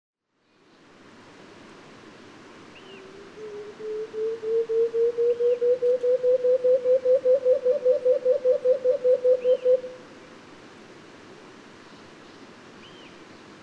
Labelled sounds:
Chestnut-throated Huet-huet (Pteroptochos castaneus)
- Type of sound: song
- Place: Reserva Nacional Altos de Lircay, VII Región, Chile
- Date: 2018-11-30 19:30